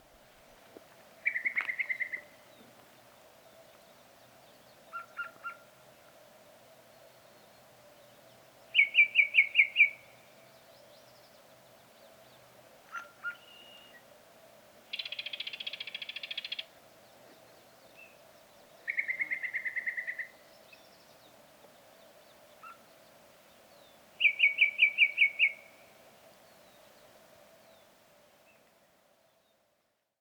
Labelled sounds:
Yellow-breasted Chat (Icteria virens)
- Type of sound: song
- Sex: male
- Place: Virgin, Washington, Utah, United States
- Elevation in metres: 1100
- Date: 2013-05-11 13:00
- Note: Singing from a dense thicket along a small pond